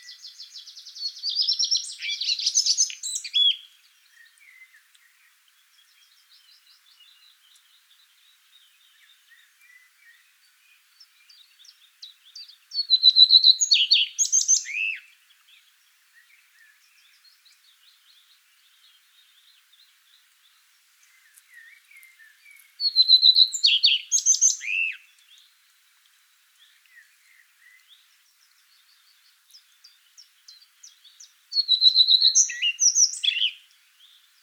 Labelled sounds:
Common Redstart (Phoenicurus phoenicurus)
- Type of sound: song